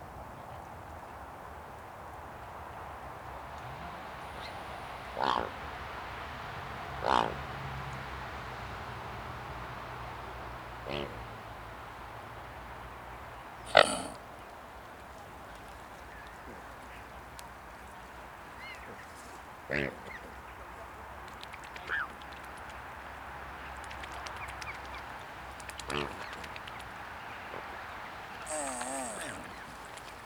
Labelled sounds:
Mute Swan (Cygnus olor)
- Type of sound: call